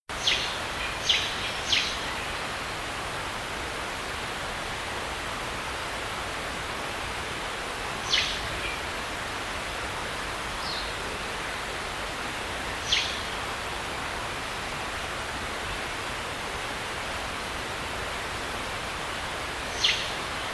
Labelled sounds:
Common Square-tailed Drongo (Dicrurus ludwigii)
- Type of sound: call
- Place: Ndundulu, Udzungwa Mts, Iringa Region, Tanzania
- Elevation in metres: 1550
- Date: 1991-07-31 07:00
- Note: Outside the Sq-tailed drongo is having problem gathering a feeding party and if it does suceed then the party is much smaller and with fewer species